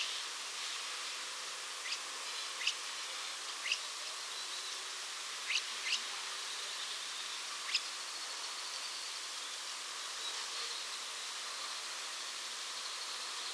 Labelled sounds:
Common Starling (Sturnus vulgaris)
- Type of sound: nocturnal flight call
- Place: Premià de Mar, Spain
- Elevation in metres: 0
- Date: 2021-06-02 22:30